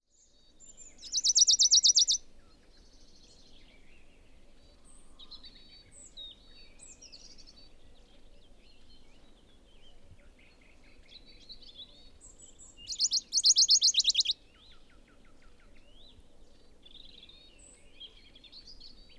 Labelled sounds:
Western Bonelli's Warbler (Phylloscopus bonelli)
- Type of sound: song
- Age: adult
- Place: Tierra de Tábara (near Escober de Tábara), Zamora, Castilla y León, Spain
- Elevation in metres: 800
- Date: 2023-05-05 7:35
- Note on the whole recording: Bird singing while feeding (another 2-3 territorial birds singing at the same time)